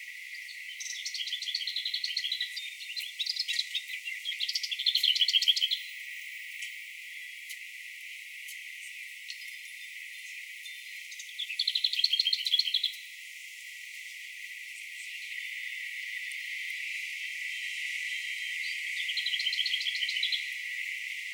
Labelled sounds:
Lesser Whitethroat (Curruca curruca)
- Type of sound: song